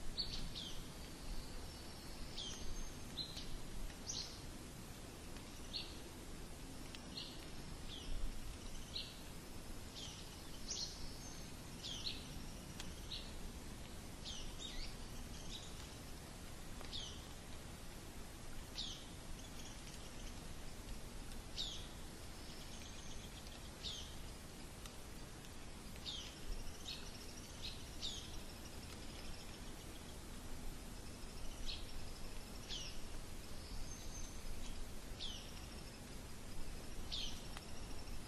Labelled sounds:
Hammond's Flycatcher (Empidonax hammondii)
- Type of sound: call